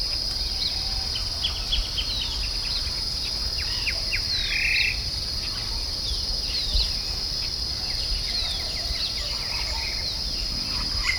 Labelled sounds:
Blue-grey Saltator (Saltator coerulescens)
- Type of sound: call